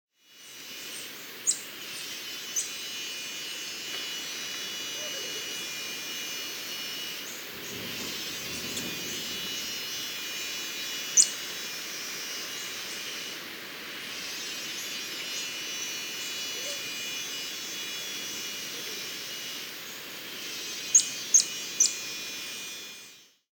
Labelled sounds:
Blue-chested Hummingbird (Polyerata amabilis)
- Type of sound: call
- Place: Panama Rainforest discovery center, Panama
- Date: 2015-02-25 12:00